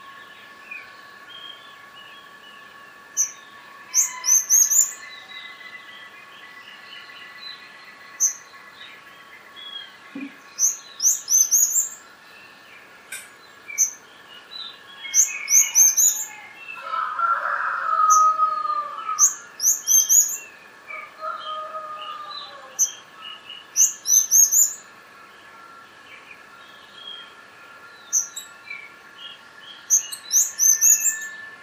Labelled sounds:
Crowned Slaty Flycatcher (Griseotyrannus aurantioatrocristatus)
- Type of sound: song